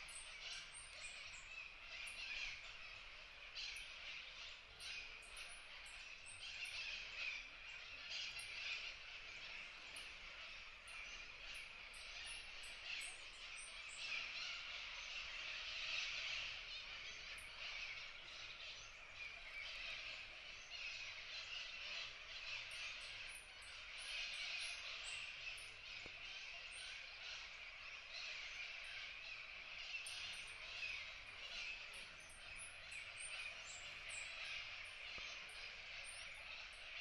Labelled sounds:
Mitred Parakeet (Psittacara mitratus)
- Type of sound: call